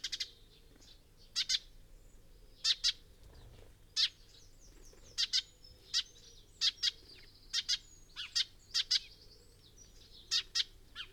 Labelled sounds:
Eurasian Tree Sparrow (Passer montanus)
- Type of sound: call